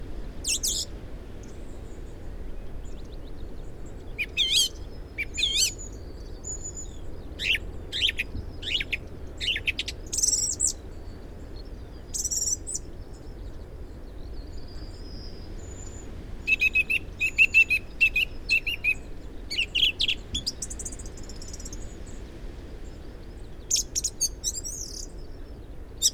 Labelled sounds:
Song Thrush (Turdus philomelos)
- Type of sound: song
- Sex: male
- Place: Ryedale District (near Weaverthorpe), North Yorkshire, England, United Kingdom
- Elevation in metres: 100
- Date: 2015-03-05 07:55
- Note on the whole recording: Song thrush song ... not filtered ... parabolic ... windy